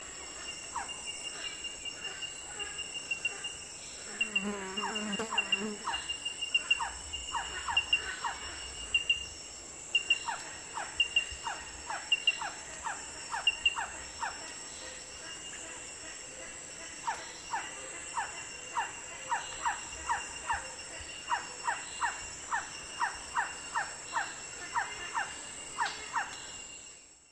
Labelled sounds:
Black Dwarf Hornbill (Horizocerus hartlaubi)
- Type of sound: call
- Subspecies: hartlaubi
- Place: Parc National de la Forêt de Taï, Ivory Coast
- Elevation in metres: 130
- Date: 2018-04-17 08:00